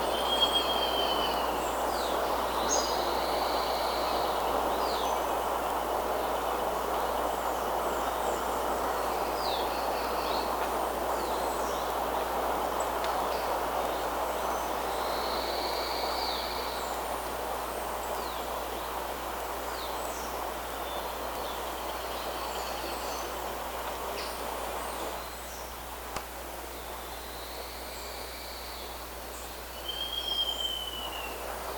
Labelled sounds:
Slaty-crowned Antpitta (Grallaricula nana)
- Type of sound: song
- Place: Reserva La Montaña, Alto Quindío, Salento, Quindío, Colombia
- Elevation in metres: 2800
- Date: 2008-08-01 06:00